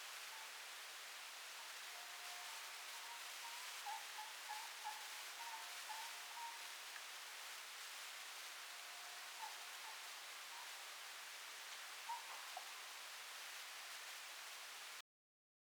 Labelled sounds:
Tawny Owl (Strix aluco)